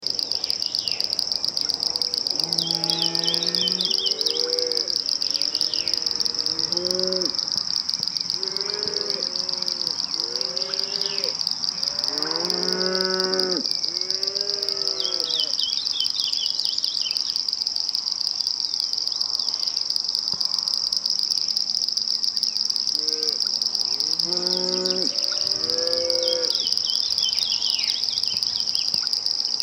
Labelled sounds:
Ultramarine Grosbeak (Cyanoloxia brissonii)
- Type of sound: song
- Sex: male
- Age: adult
- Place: Barra do Quaraí, Rio Grande do Sul, Brazil
- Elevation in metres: 50
- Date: 2019-11-25 07:00